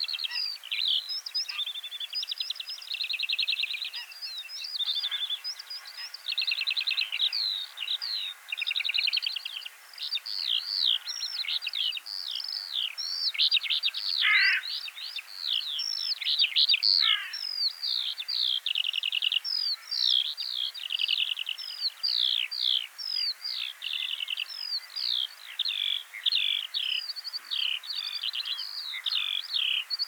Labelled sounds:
Eurasian Skylark (Alauda arvensis)
- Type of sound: song